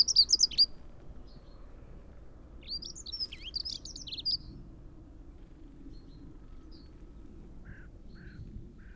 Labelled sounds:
Dunnock (Prunella modularis)
- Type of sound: song
- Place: Ryedale District (near West Lutton), North Yorkshire, England, United Kingdom
- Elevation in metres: 100
- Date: 2017-03-03 08:12